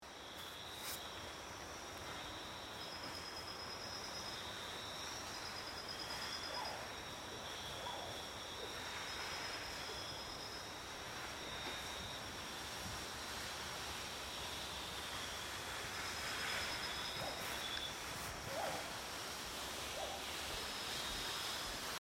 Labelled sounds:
Mottled Owl (Strix virgata)
- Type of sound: song
- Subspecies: centralis
- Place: The Lodge at Pico Bonito, El Pino, Atlantida, Honduras
- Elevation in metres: 120
- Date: 2014-01-03 05:30
- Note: Two birds countercalling, at 0:06 and 0:17 from the woods around the cabins. (Tropical humid forest)